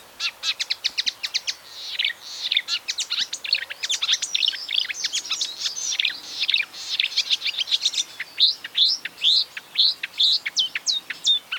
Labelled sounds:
Marsh Warbler (Acrocephalus palustris)
- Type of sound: song
- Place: Kalmthout, Antwerpen, Vlaanderen, Belgium
- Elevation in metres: 10
- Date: 2019-06-01 00:00